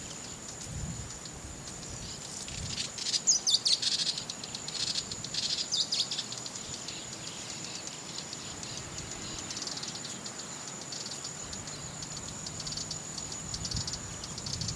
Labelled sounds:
Green Kingfisher (Chloroceryle americana)
- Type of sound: call, duet, song
- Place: Guaratuba, Paraná, Brazil
- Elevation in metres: 0
- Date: 2022-01-15 18:00